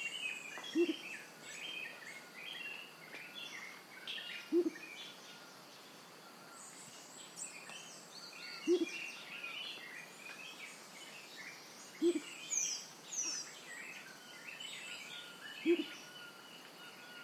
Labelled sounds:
Rufous Motmot (Baryphthengus martii)
- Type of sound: call